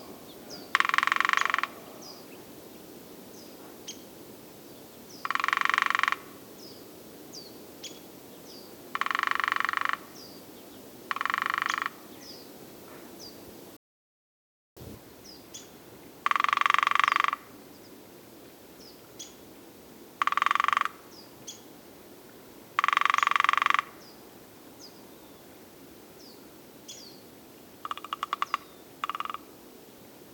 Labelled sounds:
Ladder-backed Woodpecker (Dryobates scalaris)